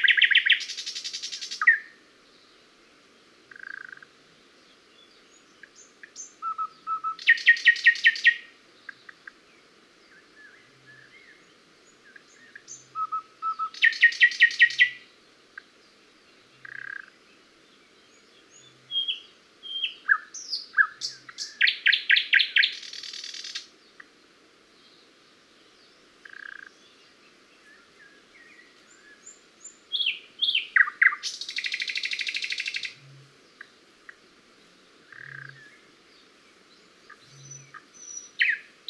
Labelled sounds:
Thrush Nightingale (Luscinia luscinia)
- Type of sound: song